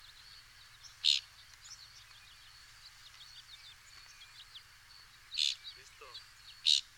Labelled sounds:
Dickcissel (Spiza americana)
- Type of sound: call
- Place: Topolobampo, Ahome, Sinaloa, Mexico
- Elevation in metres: 0
- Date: 2019-09-18 07:30